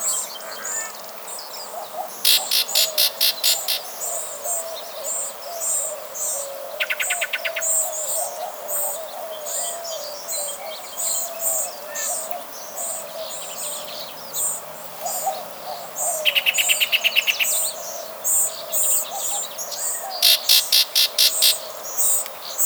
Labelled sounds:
Yellow-breasted Chat (Icteria virens)
- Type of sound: song